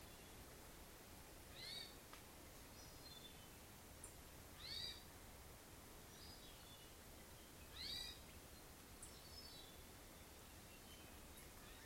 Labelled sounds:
Russet Nightingale-Thrush (Catharus occidentalis)
- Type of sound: call
- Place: Nevado de Colima, Jalisco, Mexico
- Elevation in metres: 2045
- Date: 2010-05-28 20:01